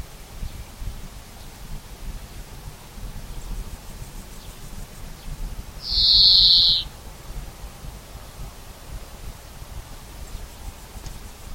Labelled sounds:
European Greenfinch (Chloris chloris)
- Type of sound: call